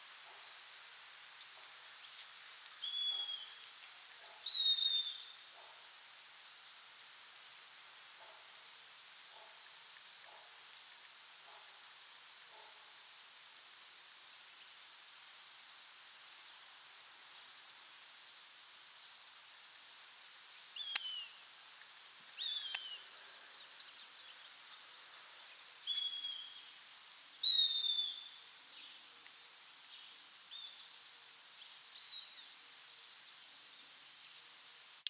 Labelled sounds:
Cooper's Hawk (Accipiter cooperii)
- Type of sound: call
- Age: juvenile
- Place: Fort Collins, Larimer County, Colorado, United States
- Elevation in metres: 1600
- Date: 2015-08-01 09:00
- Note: Two juveniles perched in deciduous trees in residential neighborhood. Recording amplified and filtered